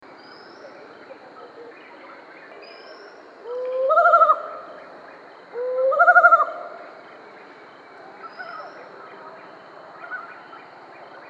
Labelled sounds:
Mottled Wood Owl (Strix ocellata)
- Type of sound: call
- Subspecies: grandis
- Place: Thattekad--The Hornbill Camp, Ernakulam County, Kerala, India
- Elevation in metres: 40
- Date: 2016-02-03 06:25